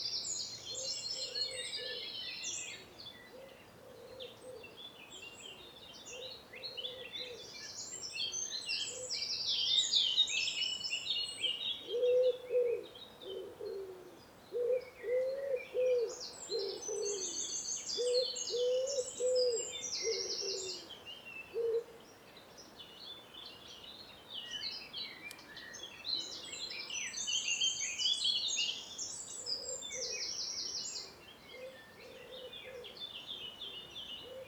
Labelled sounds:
Common Wood Pigeon (Columba palumbus)
- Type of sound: song